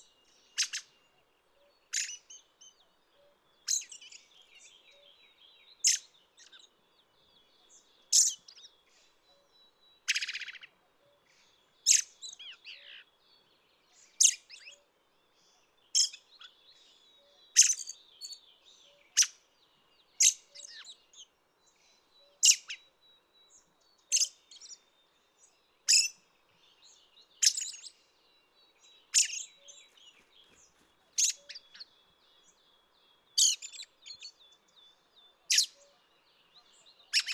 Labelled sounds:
Red-throated Thrush (Turdus ruficollis)
- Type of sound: song